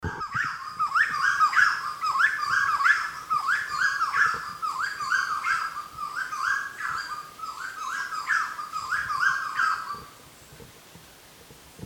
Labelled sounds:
Spotted Wood Quail (Odontophorus guttatus)
- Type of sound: call
- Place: Los Quetzales Trail, Panama
- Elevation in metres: 2500
- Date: 2012-03-07